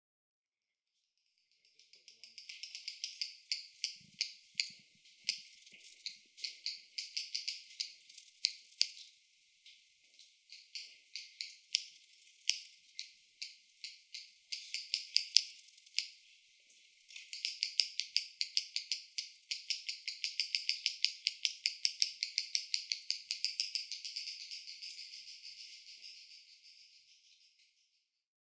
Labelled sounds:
Atiu Swiftlet (Aerodramus sawtelli)
- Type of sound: sonar clicking
- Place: Anatakitaki Cave, Atiu, Cook Islands, New Zealand
- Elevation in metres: 20
- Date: 2012-07-31 16:14
- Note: Sonar clicking of a bird flying into the darkness of the breeding cave. All Atiu Swiftlets I encountered outside the cave unfortunately remained totally silent. Big Thanks to Marshall and James from Atiu Tours for taking some extra care to make recording possible. Recording equipment: Telinga Pro 7 Stereo Dat Mic, Sound devices 702